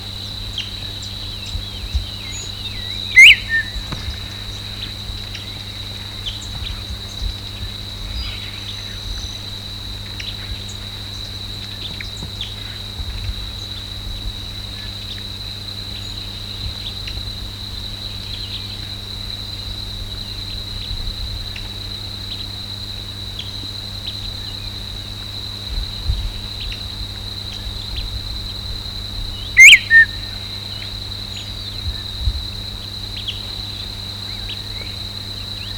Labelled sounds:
Huayco Tinamou (Rhynchotus maculicollis)
- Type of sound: song
- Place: Samaipata, Santa Cruz, Bolivia
- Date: 2001-11-17 09:30
- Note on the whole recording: series of songs. Habitat: Valles, Scrub. Ref: CR02A580